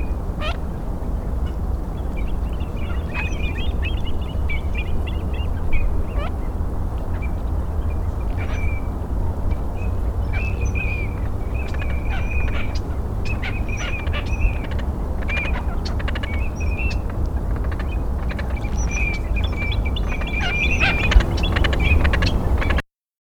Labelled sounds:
Green-winged Teal (Anas carolinensis)
- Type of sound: song